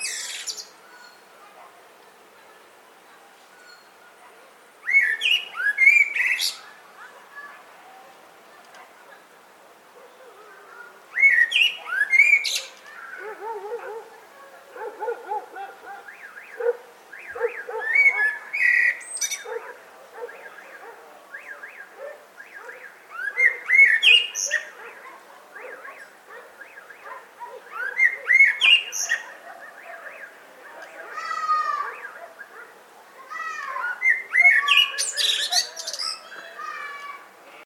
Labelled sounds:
Common Blackbird (Turdus merula)
- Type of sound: song